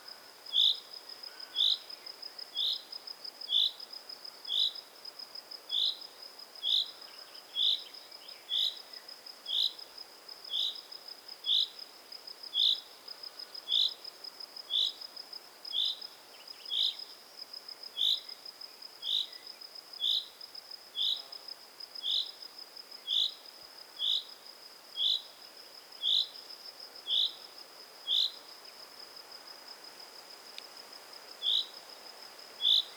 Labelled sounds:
Common Chaffinch (Fringilla coelebs)